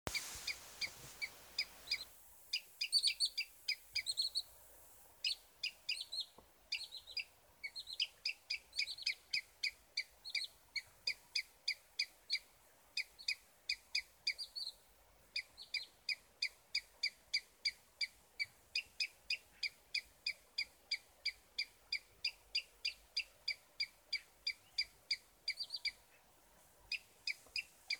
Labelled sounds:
Wood Sandpiper (Tringa glareola)
- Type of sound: alarm call, call
- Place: Gioia del Colle, Città Metropolitana di Bari, Puglia, Italy
- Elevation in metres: 320
- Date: 2017-04-11 11:30